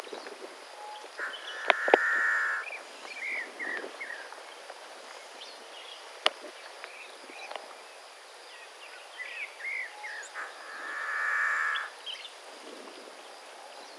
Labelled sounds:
Turati's Boubou (Laniarius turatii)
- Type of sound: duet, song
- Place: Campala, Quebo, Tombali, Guinea-Bissau
- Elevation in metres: 30
- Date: 2023-06-12 11:30